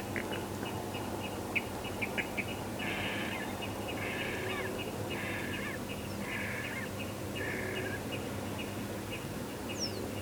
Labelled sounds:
Water Rail (Rallus aquaticus)